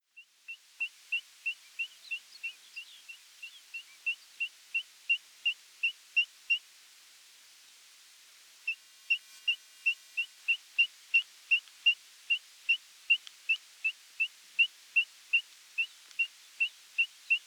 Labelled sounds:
Eurasian Dotterel (Charadrius morinellus)
- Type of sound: song
- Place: Sorsele, Västerbottens län, Sweden
- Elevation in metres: 1100
- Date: 2016-06-15 15:00